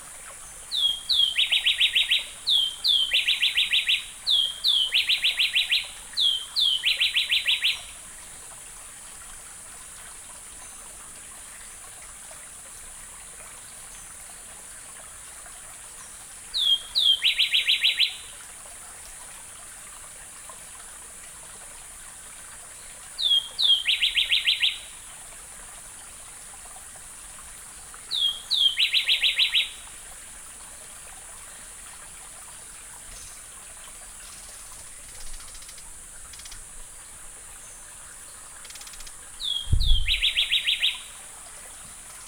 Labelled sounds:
White-breasted Wood Wren (Henicorhina leucosticta)
- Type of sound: song
- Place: Metetí, Darién, Panama
- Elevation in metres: 50
- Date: 2017-05-25 09:00
- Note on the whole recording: I played a recording of this bird from a few minutes earlier as it was quietly singing while foraging along the edge of a stream (XC372480). Within 1 minute, he responded with these songs. He first sang from only a few m from me, then moved away and sang a second group of different songs about 5 minutes later (cut here; starting at 1:30) from about 8 m away